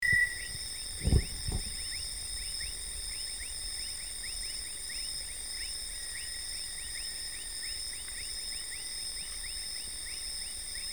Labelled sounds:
Little Tinamou (Crypturellus soui)
- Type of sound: song
- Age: adult
- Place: PN Virua, Roraima, Brazil
- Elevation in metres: 60
- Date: 2022-01-08 18:21